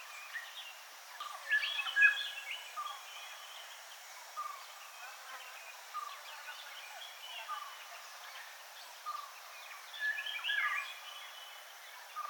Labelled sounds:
Black-hooded Oriole (Oriolus xanthornus)
- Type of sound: call
- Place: Pooyamkutty, Ernakulam, Kerala, India
- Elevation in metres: 60
- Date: 2018-03-12 09:00